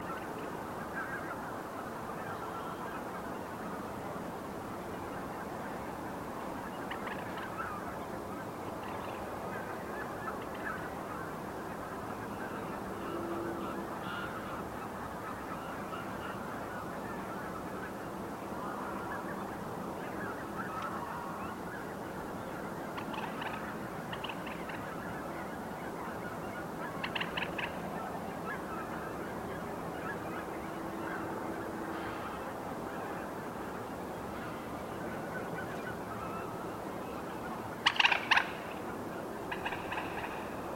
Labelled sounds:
Common Moorhen (Gallinula chloropus)
- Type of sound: call, nocturnal flight call
- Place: Driel, Overbetuwe, Gelderland, Netherlands
- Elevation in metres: 10
- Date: 2017-03-13 20:40